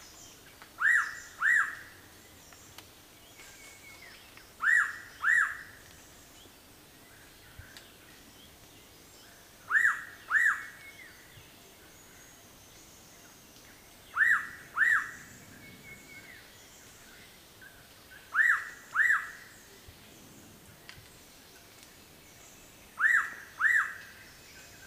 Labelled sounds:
Hooded Pitta (Pitta sordida)
- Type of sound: song
- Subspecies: palawanensis
- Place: Puerto Princesa Subterranean River NP, Palawan, Philippines
- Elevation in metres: 50
- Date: 2023-04-18 06:30